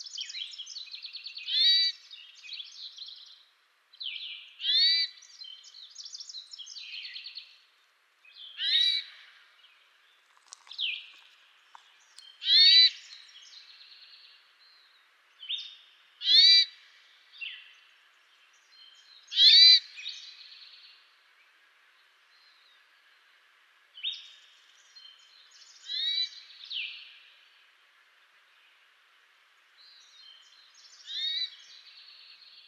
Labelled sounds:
Hermit Thrush (Catharus guttatus)
- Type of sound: call